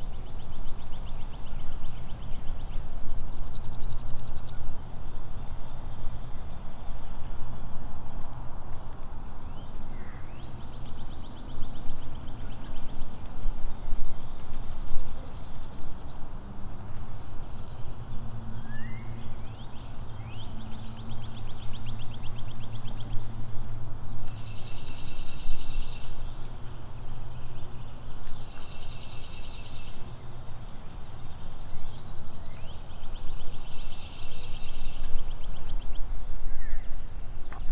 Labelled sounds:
Chipping Sparrow (Spizella passerina)
- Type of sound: song